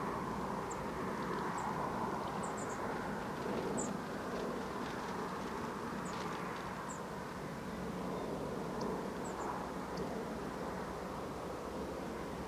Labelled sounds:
Yellowhammer (Emberiza citrinella)
- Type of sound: begging call, call
- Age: adult, juvenile
- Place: Les Molières, Essonne, Île-de-France, France
- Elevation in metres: 170
- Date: 2020-08-18 07:00
- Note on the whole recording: Birds not seen. Juvenile call to be confirm